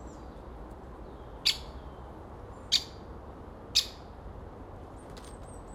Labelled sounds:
Great Spotted Woodpecker (Dendrocopos major)
- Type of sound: call
- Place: Mykolaiv, Mykolaivs'kyi district, Lviv Oblast, Ukraine
- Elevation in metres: 340
- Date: 2023-07-02 11:00